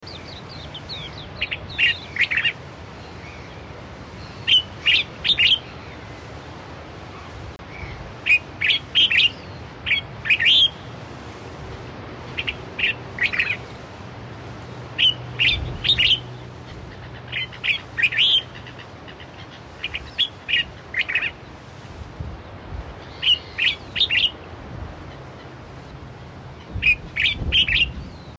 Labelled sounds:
Cape Bulbul (Pycnonotus capensis)
- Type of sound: call
- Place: Rondevlei Nature Reserve, Capetown, Western Cape, South Africa
- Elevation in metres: 9
- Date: 2003-09-23